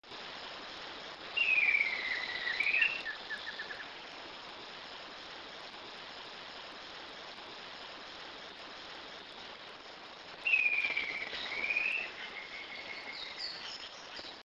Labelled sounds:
Rufous-capped Antthrush (Formicarius colma)
- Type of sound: song
- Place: Sitio Veravinha, Juquitiba, São Paulo, Brazil
- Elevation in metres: 635
- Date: 2009-03-03 06:25